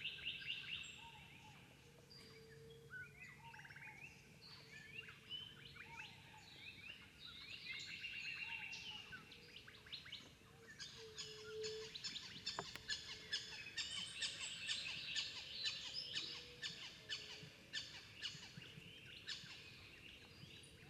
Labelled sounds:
Golden-cheeked Woodpecker (Melanerpes chrysogenys)